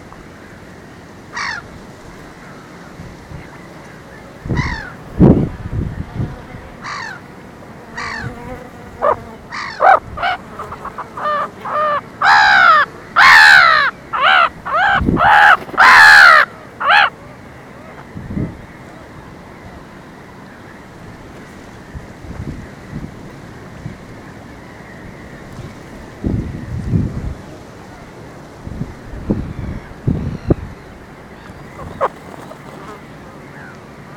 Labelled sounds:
Black-headed Gull (Chroicocephalus ridibundus)
- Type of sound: call